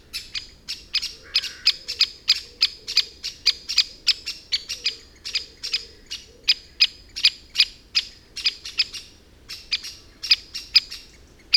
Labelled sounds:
Great Spotted Woodpecker (Dendrocopos major)